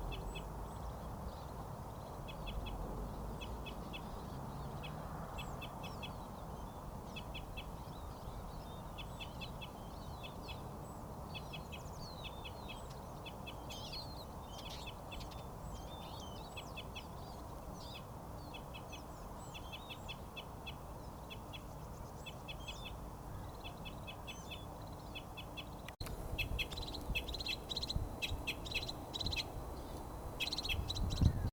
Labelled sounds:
Red Crossbill (Loxia curvirostra)
- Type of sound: alarm call